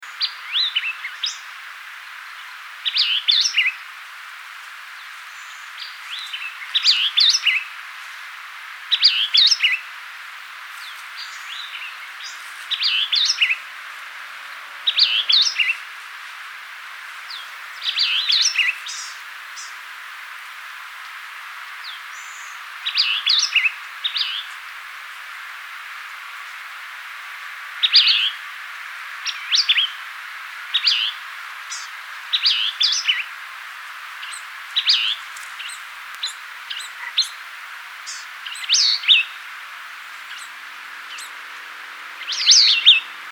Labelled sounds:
Slaty Vireo (Vireo brevipennis)
- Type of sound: song
- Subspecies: browni
- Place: Carretera 175/Tuxtepec-Oaxaca--Km 200-205, Oaxaca, Mexico
- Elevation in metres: 1900
- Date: 2015-03-31 10:03